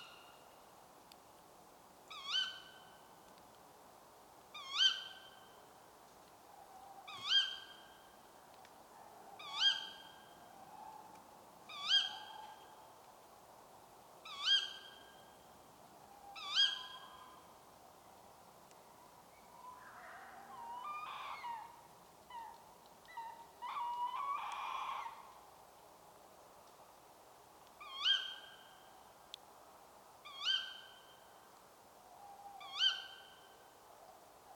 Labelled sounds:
Tawny Owl (Strix aluco)
- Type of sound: song